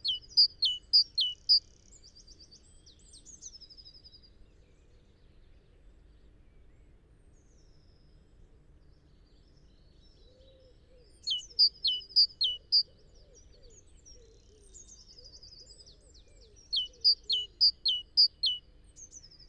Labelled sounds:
Great Tit (Parus major)
- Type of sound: song